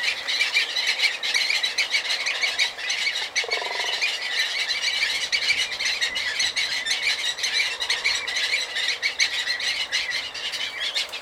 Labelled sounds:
Western Cattle Egret (Bubulcus ibis)
- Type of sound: begging call